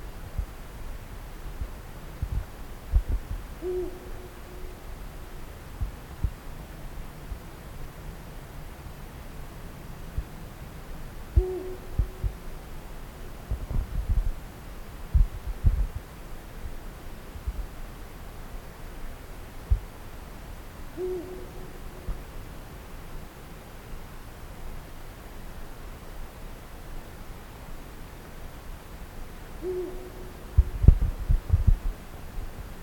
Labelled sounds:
Eurasian Eagle-Owl (Bubo bubo)